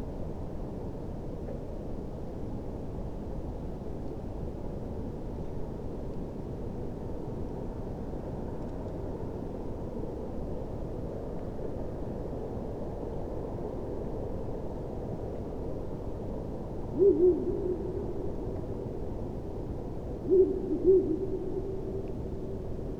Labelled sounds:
Ural Owl (Strix uralensis)
- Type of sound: song